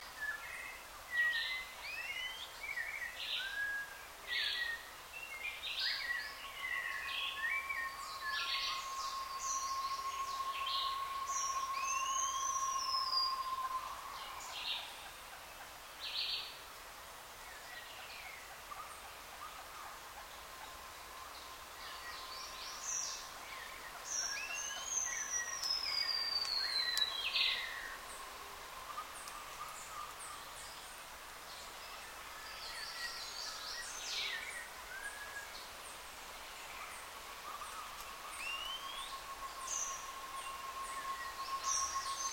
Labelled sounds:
Grey-capped Tyrannulet (Phyllomyias griseocapilla)
- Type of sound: call
- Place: Nova Veneza, Santa Catarina, Brazil
- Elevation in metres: 500
- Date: 2016-12-16 09:30